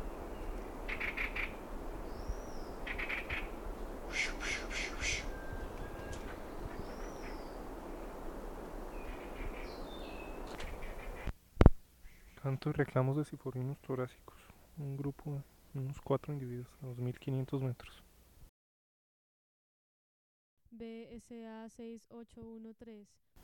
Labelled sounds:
Chestnut-breasted Wren (Cyphorhinus thoracicus)